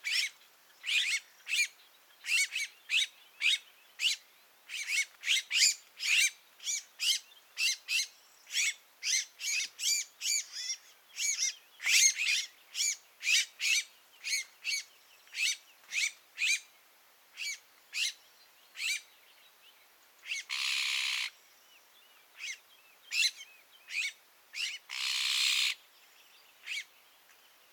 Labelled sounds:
Iberian Magpie (Cyanopica cooki)